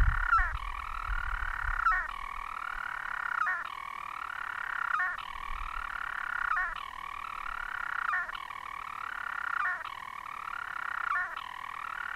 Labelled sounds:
European Storm Petrel (Hydrobates pelagicus)
- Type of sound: song